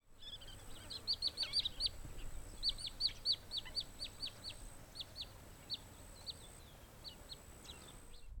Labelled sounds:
Wood Sandpiper (Tringa glareola)
- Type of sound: flight call
- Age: adult
- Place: Al Maha / Saih as Siderah road, Abu Dhabi, United Arab Emirates
- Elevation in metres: 50
- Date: 2021-04-30 12:00
- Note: Calls from single bird, disturbed on damp sand by shallow pools